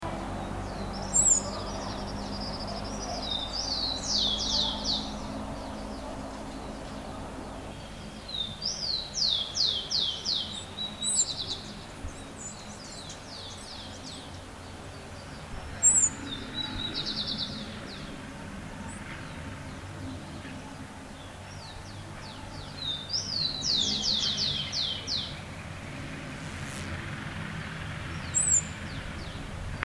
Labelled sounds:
Chestnut-backed Tanager (Stilpnia preciosa)
- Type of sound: call
- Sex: female, male
- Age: adult
- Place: Palmeira, Paraná, Brazil
- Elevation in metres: 900
- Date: 2021-01-08 07:30